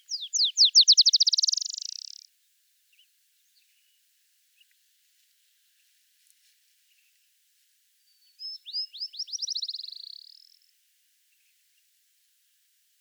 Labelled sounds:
Black-chinned Sparrow (Spizella atrogularis)
- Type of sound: song